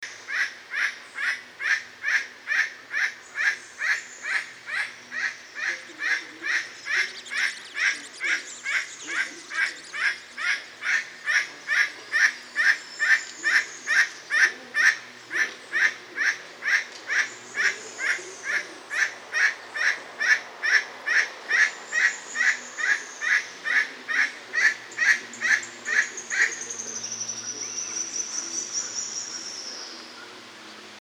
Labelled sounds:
Groove-billed Toucanet (Aulacorhynchus sulcatus)
- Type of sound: song
- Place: Henri Pittier National Park, Mario Briceno Iragorry, Aragua, Venezuela
- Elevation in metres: 1200
- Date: 2009-02-10 08:30